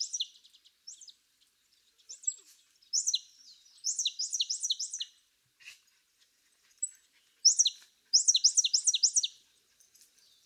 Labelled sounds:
Bridled Sparrow (Peucaea mystacalis)
- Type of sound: call